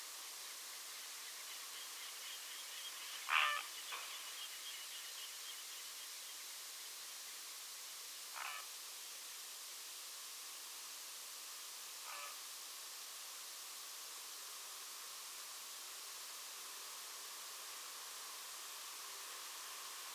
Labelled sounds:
Greater Flamingo (Phoenicopterus roseus)
- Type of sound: nocturnal flight call
- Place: Premià de Mar, Spain
- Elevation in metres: 0
- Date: 2021-04-15 23:00